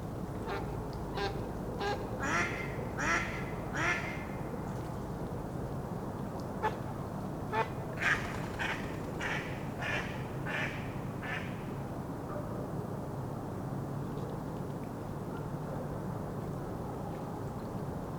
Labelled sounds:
Mallard (Anas platyrhynchos)
- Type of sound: call